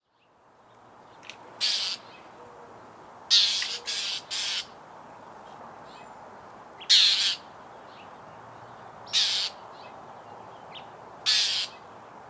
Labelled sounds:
Northern Mockingbird (Mimus polyglottos)
- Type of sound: alarm call
- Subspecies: polyglottos
- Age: adult
- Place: Shaheen Estates, Tucson, Pima County, Arizona, United States
- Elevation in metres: 750
- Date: 2023-04-22 18:56
- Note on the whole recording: Recorded while scolding a Great Horned Owl, flitting around while flicking its wings and tail